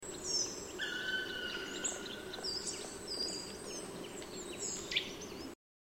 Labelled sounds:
Black Woodpecker (Dryocopus martius)
- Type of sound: flight call
- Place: Prémillieu, Ain, Auvergne-Rhône-Alpes, France
- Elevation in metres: 900
- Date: 2017-10-14 10:00